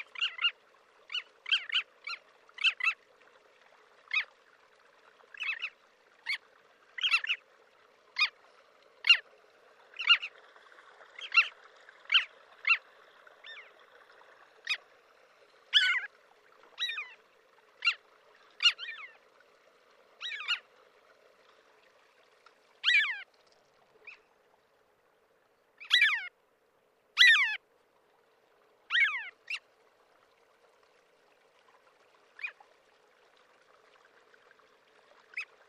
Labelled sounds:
Long-tailed Jaeger (Stercorarius longicaudus)
- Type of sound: allarmcall